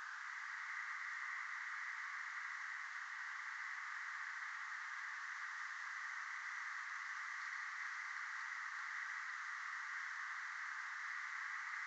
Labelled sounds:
European Nightjar (Caprimulgus europaeus)
- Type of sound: song